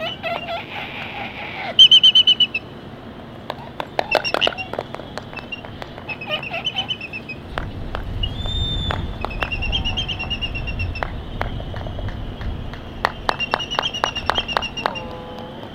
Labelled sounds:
Laysan Albatross (Phoebastria immutabilis)